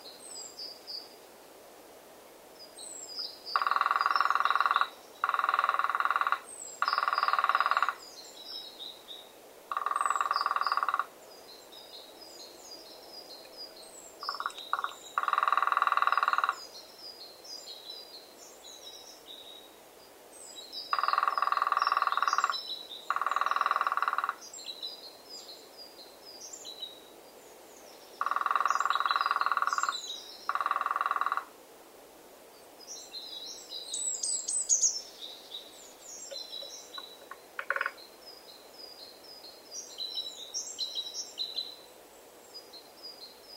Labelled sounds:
Lesser Spotted Woodpecker (Dryobates minor)
- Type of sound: Drumming